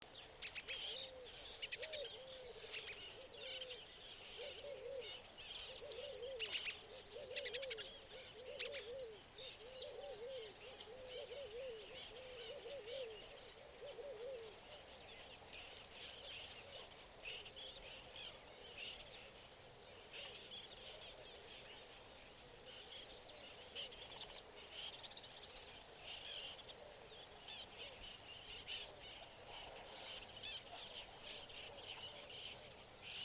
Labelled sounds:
Swamp Flycatcher (Muscicapa aquatica)
- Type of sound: song
- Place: Speke Bay Lodge, Tanzania
- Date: 2007-04-09